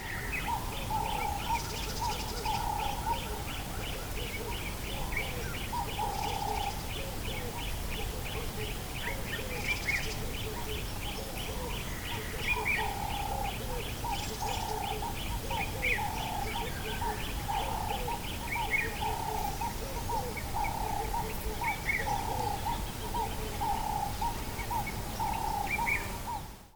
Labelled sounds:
Ring-necked Dove (Streptopelia capicola)
- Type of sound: song
- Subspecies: tropica
- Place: Chaminuka Lodge, Central Province, Zambia
- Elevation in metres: 1100
- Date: 2013-03-09 06:00